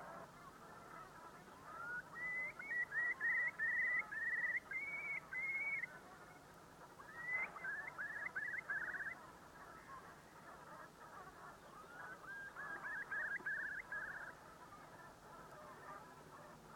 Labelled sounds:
Eurasian Curlew (Numenius arquata)